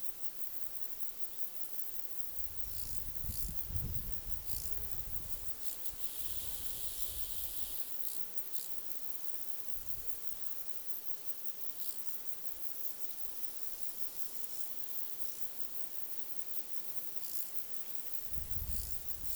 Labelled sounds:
Arcyptera fusca
- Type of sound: calling song